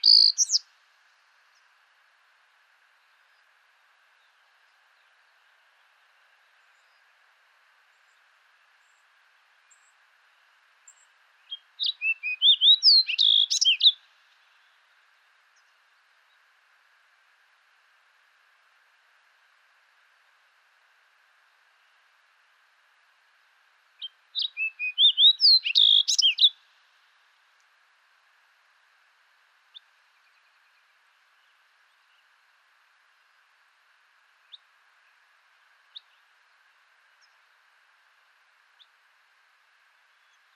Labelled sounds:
Slate-colored Fox Sparrow (Passerella schistacea)